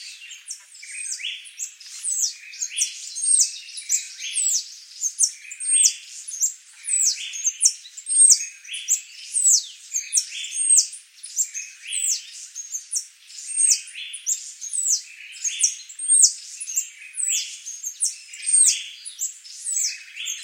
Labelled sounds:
Perija Brushfinch (Arremon perijanus)
- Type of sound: song
- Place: Manaure, Cesar, Colombia
- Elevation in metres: 1740
- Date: 2016-12-15 09:00